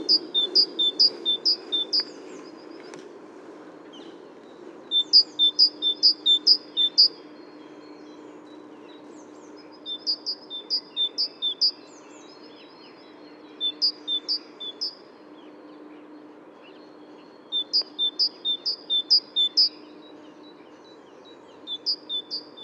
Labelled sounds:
Great Tit (Parus major)
- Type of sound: song